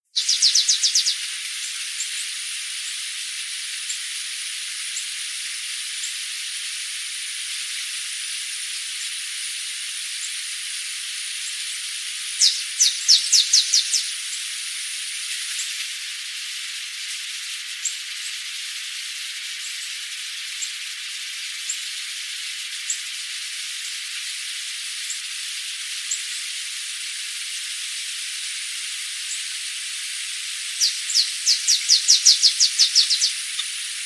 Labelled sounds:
Olive Sparrow (Arremonops rufivirgatus)
- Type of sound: song
- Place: Resaca de la Palma State Park, Brownsville, Cameron County, Texas, United States
- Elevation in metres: 10
- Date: 2015-01-26 11:00